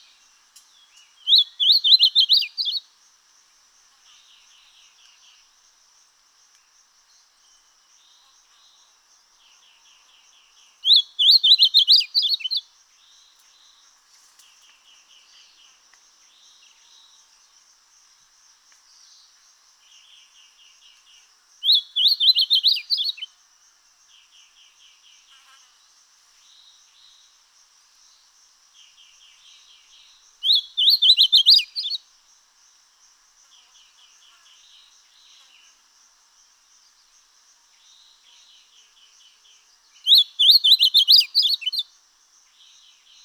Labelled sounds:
Blue Bunting (Cyanocompsa parellina)
- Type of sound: song